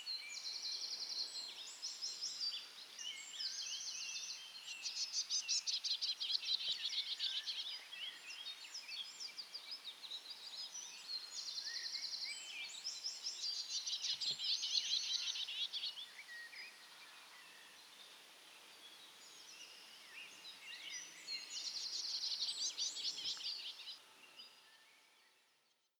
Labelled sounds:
Willow Warbler (Phylloscopus trochilus)